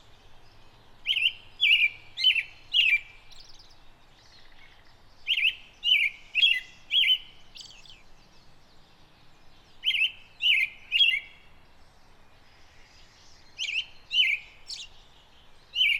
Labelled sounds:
American Robin (Turdus migratorius)
- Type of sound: song